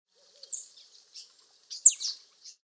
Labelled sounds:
Malachite Kingfisher (Corythornis cristatus)
- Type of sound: call
- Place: Melka Ghebdu, Ethiopia
- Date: 2015-12-04 8:30